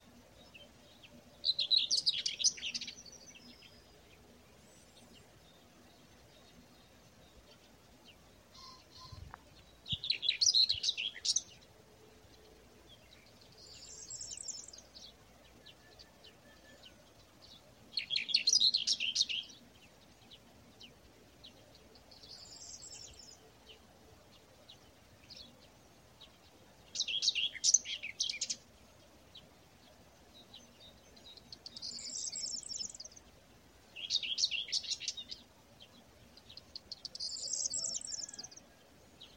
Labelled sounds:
Common Whitethroat (Curruca communis)
- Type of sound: song
- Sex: male
- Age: adult
- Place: Kupina, Općina Oprisavci, Brodsko-posavska županija, Croatia
- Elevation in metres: 80
- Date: 2020-04-16 07:30